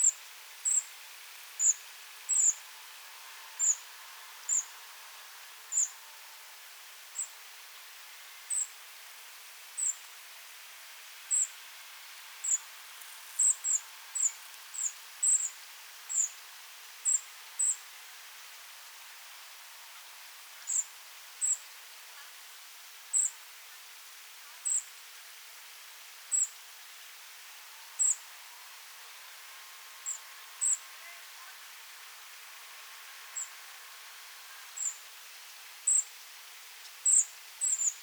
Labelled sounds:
Golden-crowned Kinglet (Regulus satrapa)
- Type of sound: call